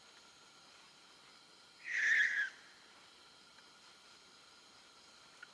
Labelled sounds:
Eastern Barn Owl (Tyto javanica)
- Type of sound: flight call
- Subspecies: delicatula
- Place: Waigete, Kabupaten Sikka, Nusa Tenggara Timur, Indonesia
- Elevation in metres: 1000
- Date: 1998-09-10